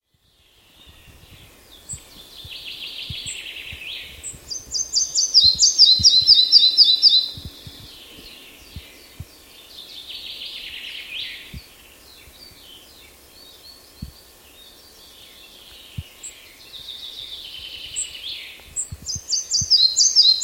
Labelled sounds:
Red-breasted Flycatcher (Ficedula parva)
- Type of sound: song
- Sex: male
- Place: Rientola, Pornainen, Helsinki, Uusimaa, Finland
- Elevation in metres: 60
- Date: 2012-05-13 06:30
- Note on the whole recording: Patch of old coniferous forest